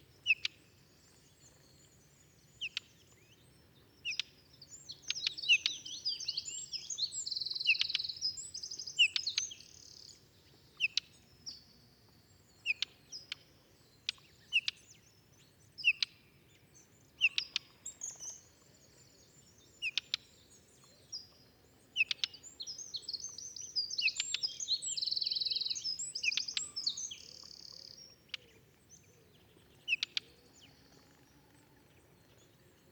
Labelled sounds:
Whinchat (Saxicola rubetra)
- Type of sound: alarm call